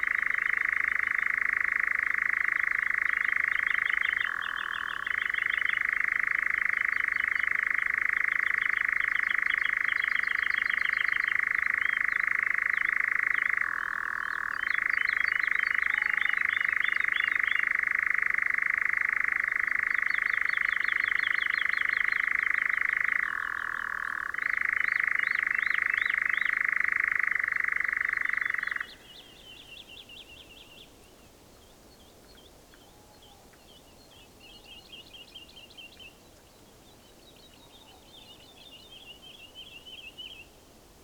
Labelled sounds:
European Nightjar (Caprimulgus europaeus)
- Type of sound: song